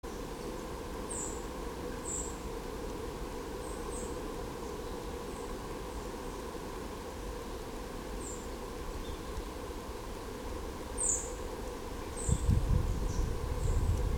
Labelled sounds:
Pale Thrush (Turdus pallidus)
- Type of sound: call
- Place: Khasansky District, Primorsky Krai, Russian Federation
- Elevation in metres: 60
- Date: 2016-04-11 07:30